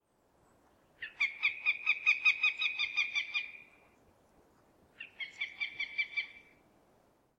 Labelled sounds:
Northern Goshawk (Accipiter gentilis)
- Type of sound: song
- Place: Rozendaal, Rozendaal, Gelderland, Netherlands
- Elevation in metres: 70
- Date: 2016-02-13 10:00
- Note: Male and female where calling out to eachother all the time and where chasing eachother through to woods. Landing in adjacent trees for over half an hour